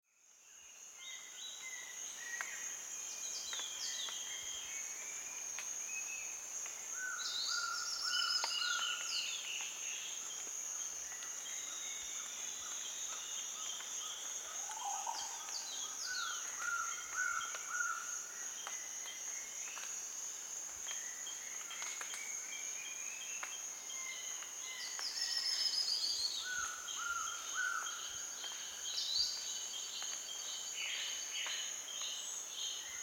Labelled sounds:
Grey Elaenia (Myiopagis caniceps)
- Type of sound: song
- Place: Tupana lodge, Amazonas, Brazil
- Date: 2009-07-13